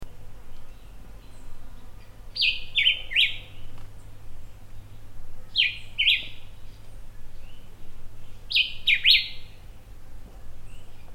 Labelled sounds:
Black-whiskered Vireo (Vireo altiloquus)
- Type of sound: song
- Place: Maricao State Forest, Maricao, Puerto Rico
- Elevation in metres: 750
- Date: 2014-03-09 11:02
- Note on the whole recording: Primary song, either 2 or 3 phrases. Habitat is humid montane forest